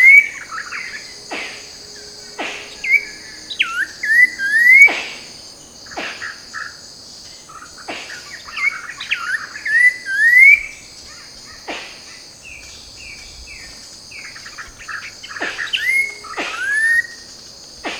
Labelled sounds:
Tanzanian Illadopsis (Illadopsis distans)
- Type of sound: song